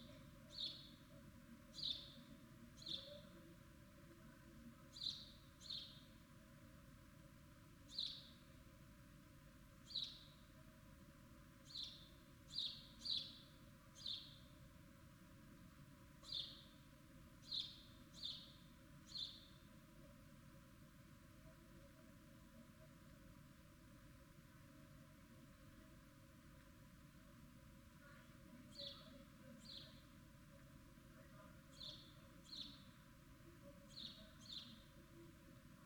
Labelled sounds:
House Sparrow (Passer domesticus)